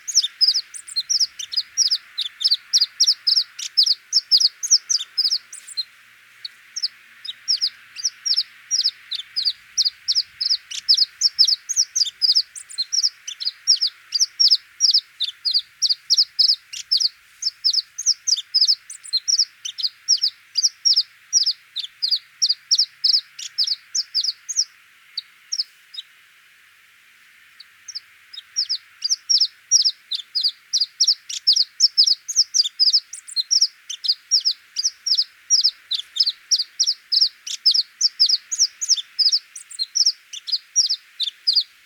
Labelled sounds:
Glossy Flowerpiercer (Diglossa lafresnayii)
- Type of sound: song